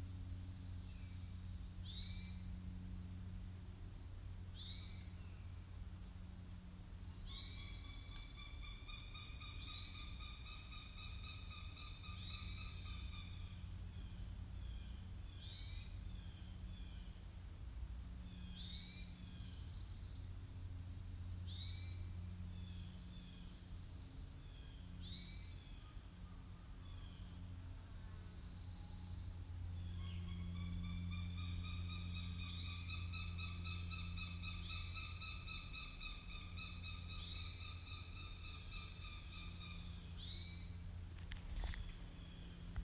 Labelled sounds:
Northern Goshawk (Accipiter gentilis)
- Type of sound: alarm call